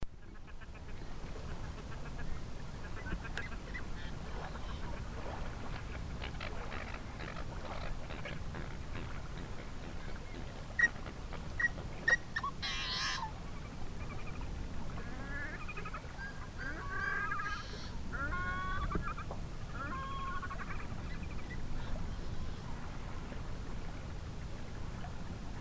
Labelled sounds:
Red-necked Grebe (Podiceps grisegena)
- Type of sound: song
- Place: Hope Lake, Glacier County, Montana, United States
- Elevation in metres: 1200
- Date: 2016-05-15 14:19